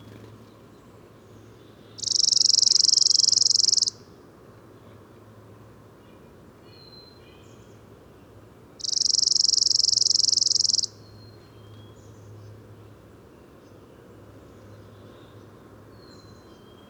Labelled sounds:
Chipping Sparrow (Spizella passerina)
- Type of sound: song